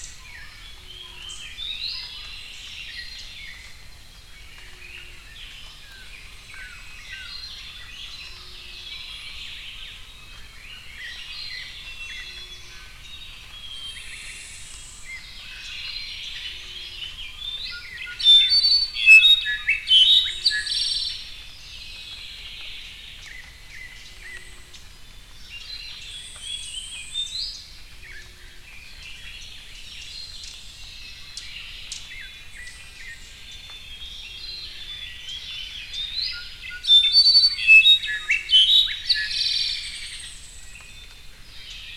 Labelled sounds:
Slate-colored Solitaire (Myadestes unicolor)
- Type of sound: song